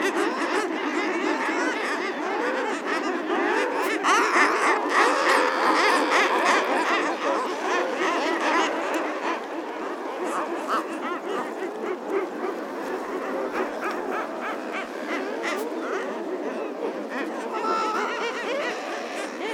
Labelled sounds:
Common Murre (Uria aalge)
- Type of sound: call